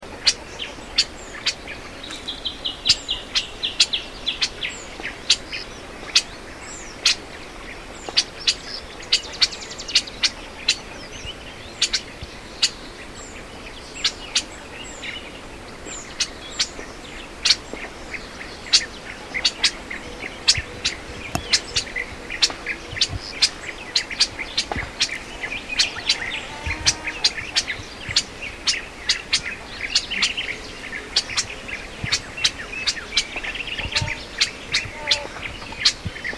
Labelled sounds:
Holub's Golden Weaver (Ploceus xanthops)
- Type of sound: call
- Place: Nyeri, Kenya
- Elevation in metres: 1800
- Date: 2016-01-27 10:25